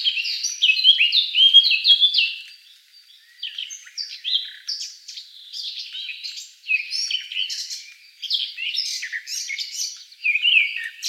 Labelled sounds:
Eurasian Blackcap (Sylvia atricapilla)
- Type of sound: song